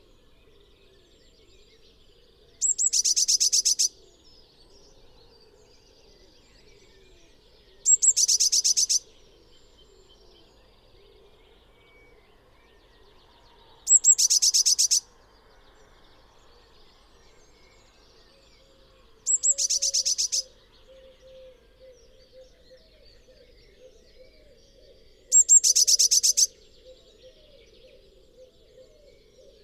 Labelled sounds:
Eurasian Blue Tit (Cyanistes caeruleus)
- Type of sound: call
- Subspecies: obscurus
- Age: adult
- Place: Ryedale District (near Helperthorpe), North Yorkshire, England, United Kingdom
- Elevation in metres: 80
- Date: 2022-04-29 05:28
- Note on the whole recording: Blue tit call ... dpa 4060s in parabolic to MIxPre3 ... not edited ... background noise